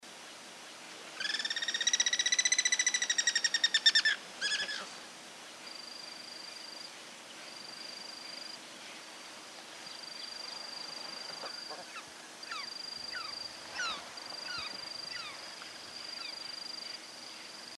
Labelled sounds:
Guira Cuckoo (Guira guira)
- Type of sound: alarm call, flight call
- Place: Rio Pixaim, Poconé, Mato Grosso, Brazil
- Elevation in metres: 110
- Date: 2007-07-11 11:11
- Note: DCB 581-8Ac